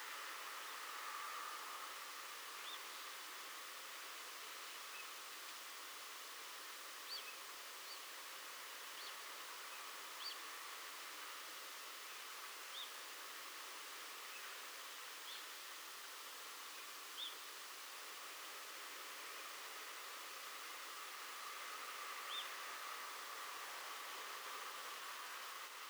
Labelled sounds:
Little Owl (Athene noctua)
- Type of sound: call
- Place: Plaça Vila VNG - Catalunya, Spain
- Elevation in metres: 20
- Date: 2023-03-13 01:48